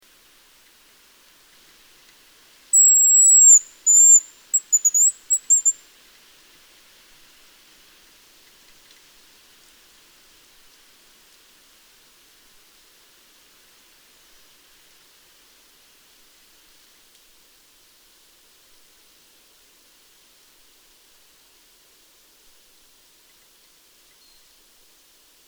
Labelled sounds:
Hazel Grouse (Tetrastes bonasia)
- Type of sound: song
- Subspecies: bonasia
- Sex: male
- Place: Kruklanki (near Sołtmany), Gołdap County, Warminsko-Mazurskie, Poland
- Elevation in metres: 170
- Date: 2013-03-01 11:20
- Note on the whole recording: Unusual long verse with 6 harmonics of second note